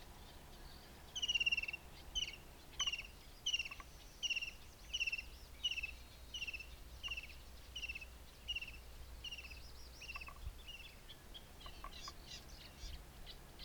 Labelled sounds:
White-throated Kingfisher (Halcyon smyrnensis)
- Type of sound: call
- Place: Riyadh, Ar-Riyad, Riyadh Province, Saudi Arabia
- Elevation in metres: 480
- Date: 2021-05-08 07:00